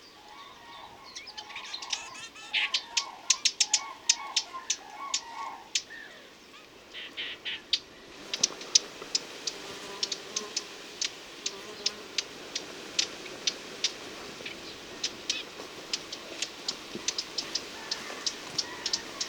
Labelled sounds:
Lesser Whitethroat (Curruca curruca)